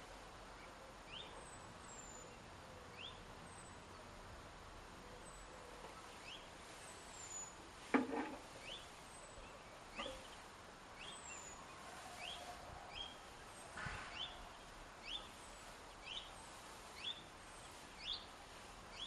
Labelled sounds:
Song Thrush (Turdus philomelos)
- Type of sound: song